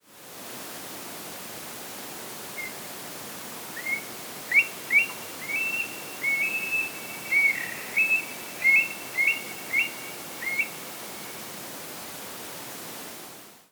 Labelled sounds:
Eurasian Stone-curlew (Burhinus oedicnemus)
- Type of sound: call, song
- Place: Hoya de Huesca/Plana de Uesca (near Agüero), Huesca, Aragón, Spain
- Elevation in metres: 650
- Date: 2021-02-16 02:00
- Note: High-pass 500hz Noise-reduction -5db Normalized -6db Sound trapped